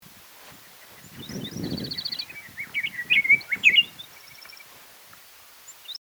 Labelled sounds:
Scott's Oriole (Icterus parisorum)
- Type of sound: song
- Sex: male
- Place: Potosi Mountain area, Clark County, Nevada, United States
- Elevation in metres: 1600
- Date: 2019-05-11 11:00
- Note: About 100ft away in dry wash bordered by steep rocky, shrubby slope with mixed Joshua trees